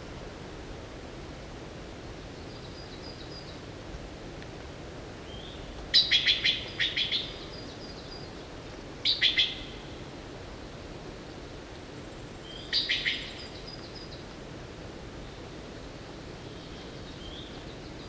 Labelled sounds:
Yellow-billed Blue Magpie (Urocissa flavirostris)
- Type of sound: call